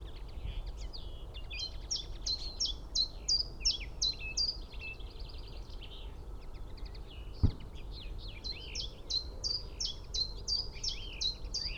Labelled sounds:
Common Chiffchaff (Phylloscopus collybita)
- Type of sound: song
- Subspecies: collybita
- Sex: male
- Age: adult
- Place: Ryedale District (near West Lutton), North Yorkshire, England, United Kingdom
- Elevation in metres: 80
- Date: 2023-04-26 07:39